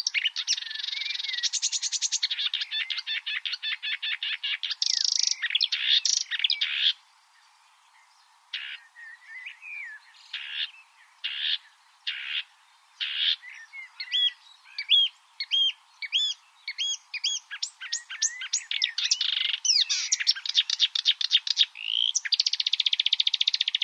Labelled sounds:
Marsh Warbler (Acrocephalus palustris)
- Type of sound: song